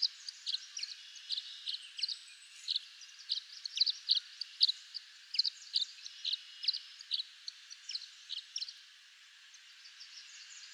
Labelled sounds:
Tree Swallow (Tachycineta bicolor)